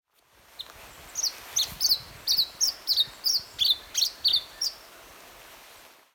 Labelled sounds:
Glossy Flowerpiercer (Diglossa lafresnayii)
- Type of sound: song
- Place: Yanacocha reserve, Pichincha, Ecuador
- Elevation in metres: 4200
- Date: 2019-01-26 10:45